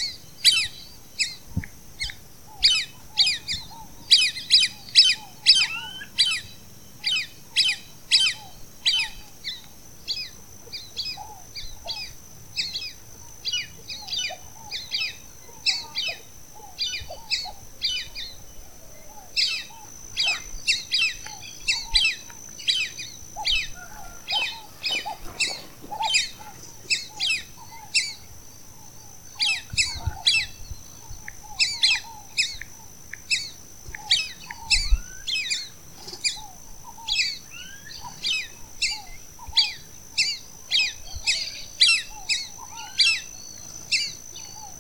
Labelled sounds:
Black-bellied Whistling Duck (Dendrocygna autumnalis)